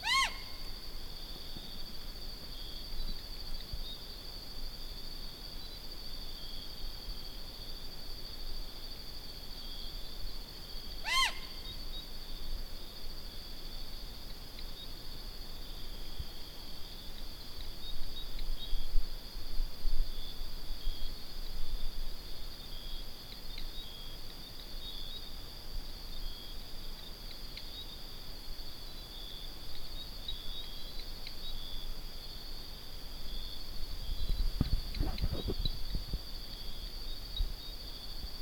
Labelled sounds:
Stygian Owl (Asio stygius)
- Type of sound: call